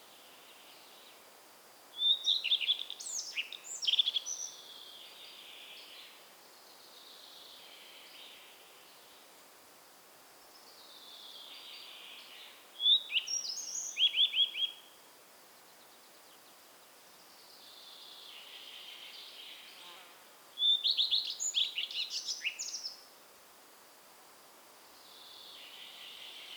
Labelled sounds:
Common Redstart (Phoenicurus phoenicurus)
- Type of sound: song